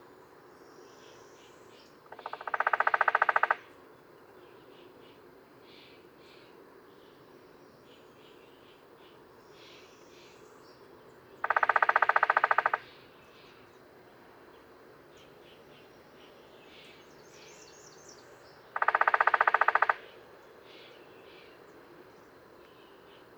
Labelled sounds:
Downy Woodpecker (Dryobates pubescens)
- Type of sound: drumming